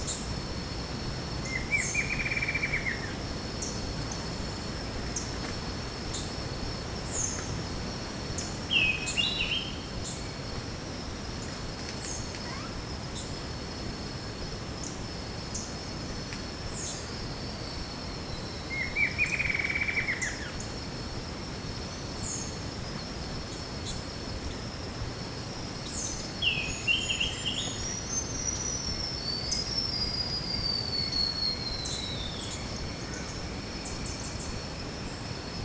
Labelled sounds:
Rufous-margined Antwren (Herpsilochmus rufimarginatus)
- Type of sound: song
- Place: Parque Provincial Cruce Caballero, Misiones, Argentina
- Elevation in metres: 650
- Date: 2019-03-23 08:00